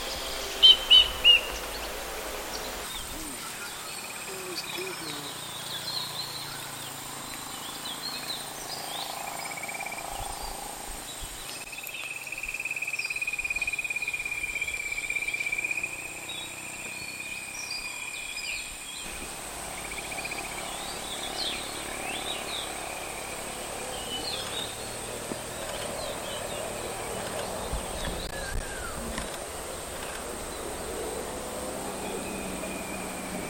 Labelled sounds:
Little Bronze Cuckoo (Chrysococcyx minutillus)